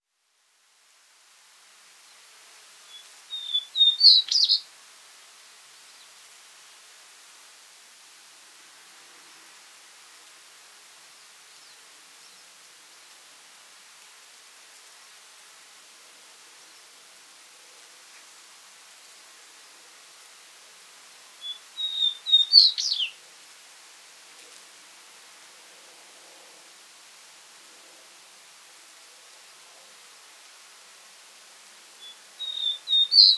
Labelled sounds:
White-bellied Redstart (Luscinia phaenicuroides)
- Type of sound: song
- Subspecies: ichangensis
- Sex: male
- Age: adult
- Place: 西灵山(West Lingshan), Hebei, China
- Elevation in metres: 2210
- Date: 2023-07-02 10:38
- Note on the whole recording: adult male singing to my playback in pine forest on an alpine slope, pearched on a branch about 1.5m off from the ground and sang continuously, shifting its body around but not changing pearch